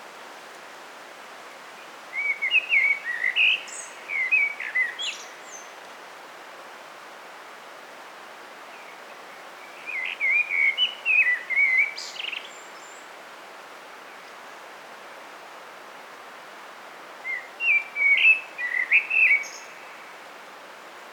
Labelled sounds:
Common Blackbird (Turdus merula)
- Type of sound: song